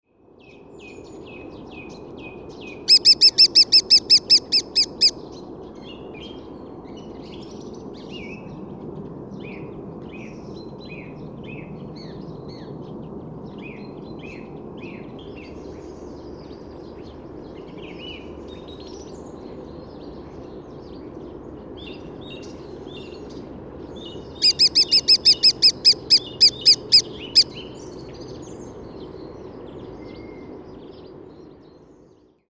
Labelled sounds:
Lesser Spotted Woodpecker (Dendrocopos minor)
- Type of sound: song
- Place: Petersau, Germany
- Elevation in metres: 90
- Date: 2012-03-07 09:15
- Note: same bird as XC96529.lesser spotted woodpecker of undetermined sex sitting in the top of a medium sized tree, singing in between long periods of preening Bird seen. Recording equipment: Telinga Pro 7 Stereo Dat Mic, Sound Devices 702